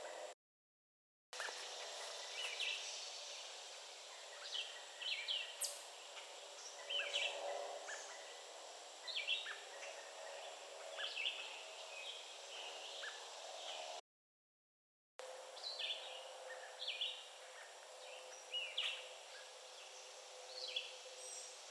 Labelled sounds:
Pileated Woodpecker (Dryocopus pileatus)
- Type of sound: call